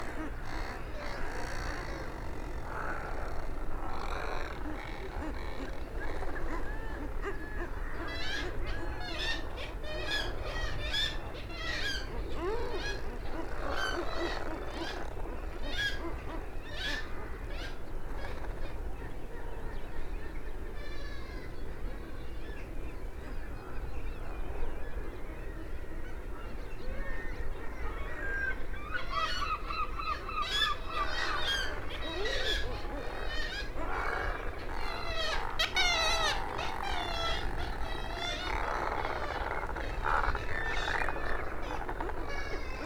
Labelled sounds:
Razorbill (Alca torda)
- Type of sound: call
- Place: Bempton, East Riding of Yorkshire, England, United Kingdom
- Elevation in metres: 60
- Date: 2016-04-10 06:55